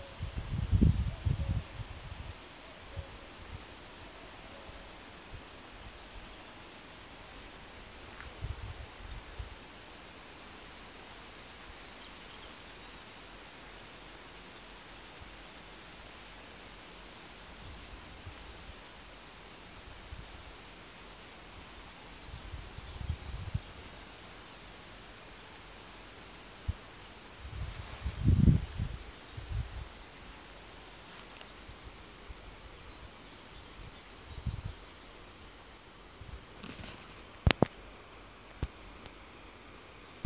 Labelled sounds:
River Warbler (Locustella fluviatilis)
- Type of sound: song